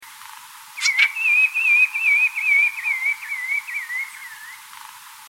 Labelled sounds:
Rufous-browed Peppershrike (Cyclarhis gujanensis)
- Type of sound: call
- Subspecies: insularis
- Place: Cozumel Island, Mexico
- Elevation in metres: 5
- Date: 2000-11-30 7:00
- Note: The coarse notes at the beginning are the very end of an overlapping Cozumel House Wren chatter